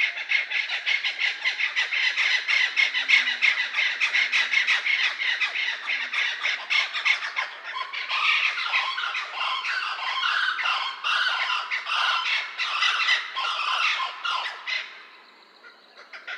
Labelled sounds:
Blue-winged Kookaburra (Dacelo leachii)
- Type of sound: song